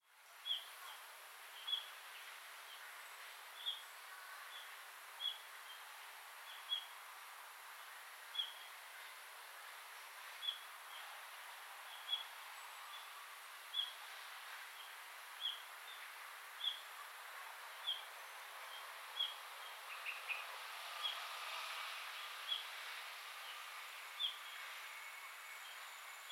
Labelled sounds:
Yellow-rumped Flycatcher (Ficedula zanthopygia)
- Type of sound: call
- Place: Bukit Batok Neighbourhood Park, Singapore
- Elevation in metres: 20
- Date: 2023-10-20 12:30